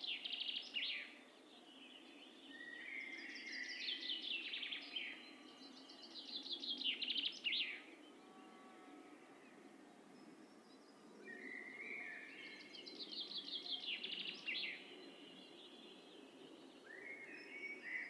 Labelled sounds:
Common Quail (Coturnix coturnix)
- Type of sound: song